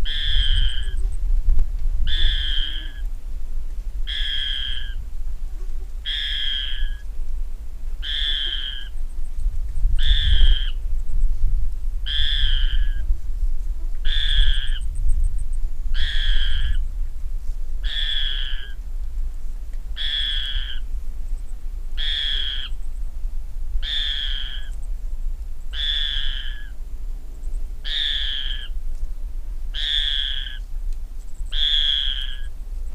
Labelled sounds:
Ocellated Crake (Micropygia schomburgkii)
- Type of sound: song